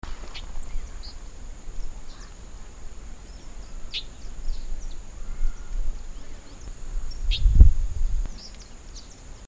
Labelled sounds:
Chalk-browed Mockingbird (Mimus saturninus)
- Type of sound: call
- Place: Centro, Angelina, Santa Catarina, Brazil
- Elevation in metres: 430
- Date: 2010-01-31 10:07